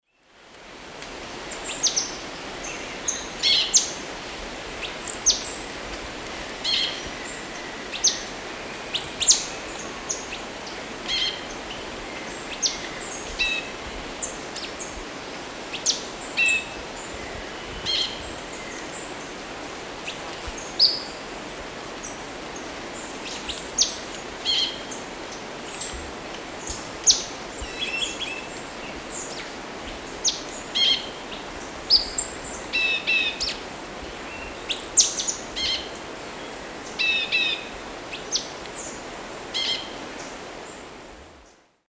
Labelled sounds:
Orange-bellied Euphonia (Euphonia xanthogaster)
- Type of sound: call
- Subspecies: brevirostris
- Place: Napo: 'Cabañas San Isidro', 1-2 km SW Cosanga, Ecuador
- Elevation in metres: 2050